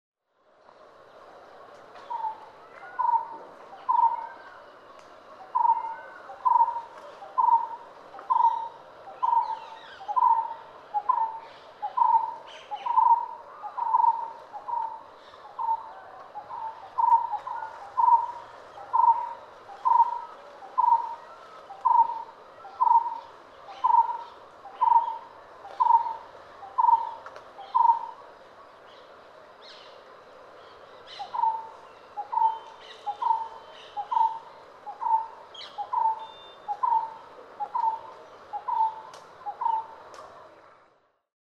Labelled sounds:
Brown-headed Barbet (Psilopogon zeylanicus)